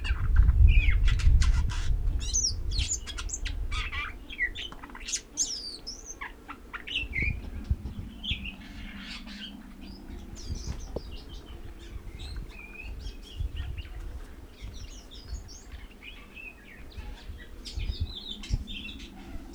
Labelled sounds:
Mocking Cliff Chat (Thamnolaea cinnamomeiventris)
- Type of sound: call